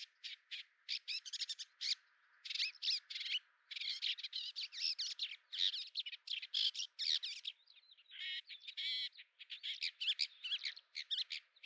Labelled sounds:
Woodchat Shrike (Lanius senator)
- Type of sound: song